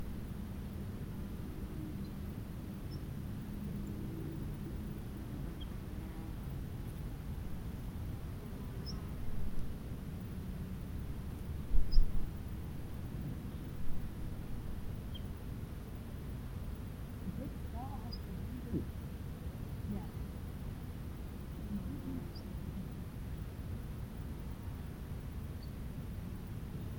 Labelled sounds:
Ortolan Bunting (Emberiza hortulana)
- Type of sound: flight call
- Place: Wellerlooi, Bergen, Hamert, Pikmeeuwenwater, Netherlands
- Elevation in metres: 30
- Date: 2023-08-13 10:33